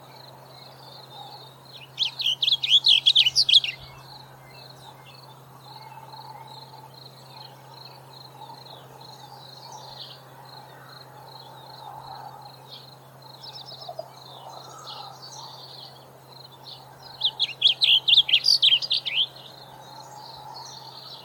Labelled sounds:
Blue Grosbeak (Passerina caerulea)
- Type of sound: song
- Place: Putah Creek Riparian Area, Davis, Yolo Cty, California, United States
- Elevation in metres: 20
- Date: 2019-06-01 07:30